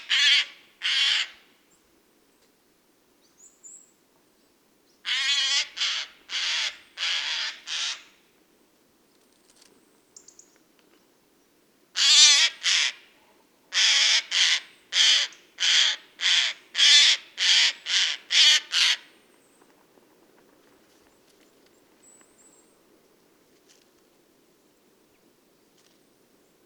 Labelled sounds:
Eurasian Jay (Garrulus glandarius)
- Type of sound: call